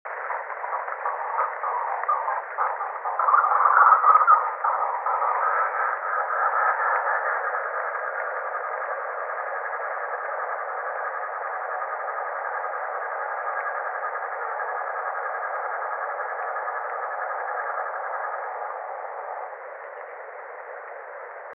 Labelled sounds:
Greater Ani (Crotophaga major)
- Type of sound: call
- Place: Galeta mangroves, Colon province, Panama
- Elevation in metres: 0
- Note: group chorus